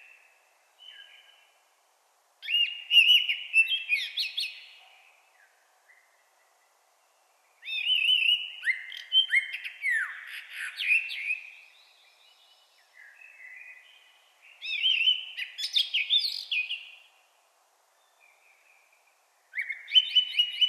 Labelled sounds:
Chinese Blackbird (Turdus mandarinus)